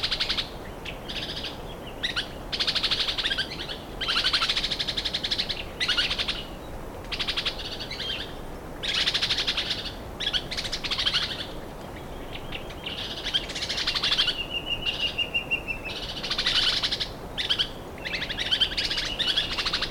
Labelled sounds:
Western Fire-eye (Pyriglena maura)